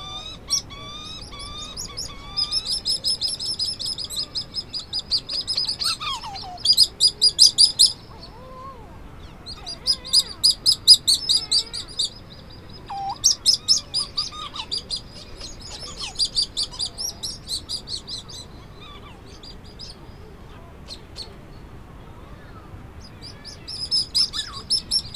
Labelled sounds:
Black-winged Petrel (Pterodroma nigripennis)
- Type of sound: flight call